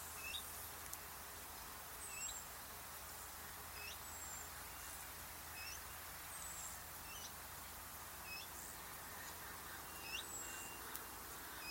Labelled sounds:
Willow Warbler (Phylloscopus trochilus)
- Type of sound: call
- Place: Sítio de Cabanas, São Vicente, Braga, Braga, Portugal
- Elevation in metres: 150
- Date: 2022-10-04 11:52